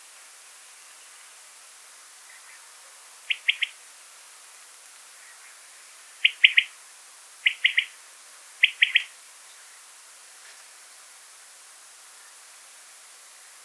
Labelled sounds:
Common Quail (Coturnix coturnix)
- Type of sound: flight call, nocturnal flight call
- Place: Ida Gerhard, Netherlands
- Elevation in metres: 10
- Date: 2020-06-28 01:10